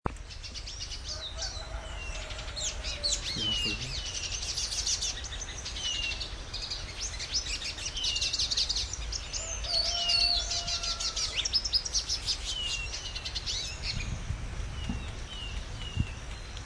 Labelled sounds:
Hooded Siskin (Spinus magellanicus)
- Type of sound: song
- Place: Taquaril - Petrópolis - RJ, Brazil
- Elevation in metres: 1100
- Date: 2006-05-27 11:30